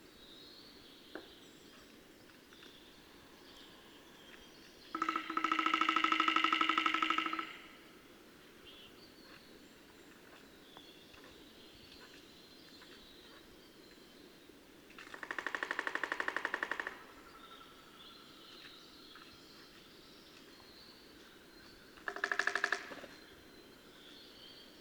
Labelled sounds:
Eurasian Three-toed Woodpecker (Picoides tridactylus)